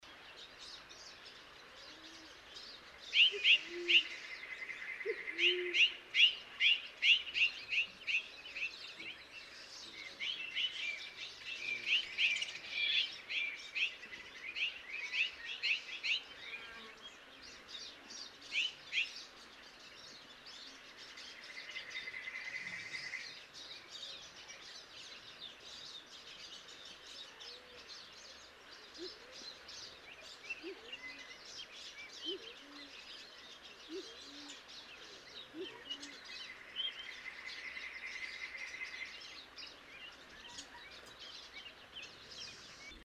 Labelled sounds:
Band-tailed Pigeon (Patagioenas fasciata)
- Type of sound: song
- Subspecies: fasciata
- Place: Portal, Arizona, United States
- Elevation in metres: 1400
- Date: 2015-05-13 07:32